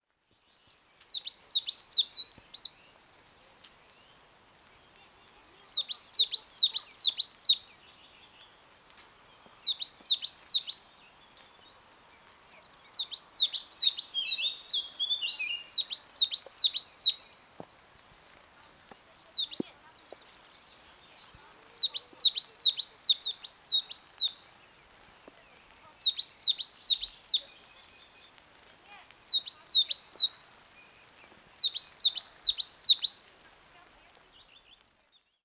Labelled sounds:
Coal Tit (Periparus ater)
- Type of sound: song
- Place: Stolowe Mts. National Park, Kłodzko County, Lower Silesian Voivodeship, Poland
- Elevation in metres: 750
- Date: 2019-05-03 09:22